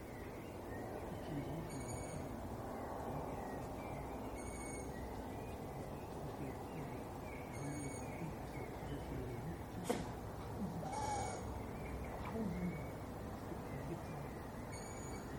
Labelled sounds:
Long-eared Owl (Asio otus)